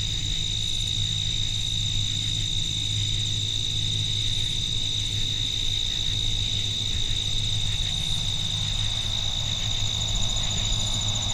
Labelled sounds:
Black-horned tree cricket (Oecanthus nigricornis)
- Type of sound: calling song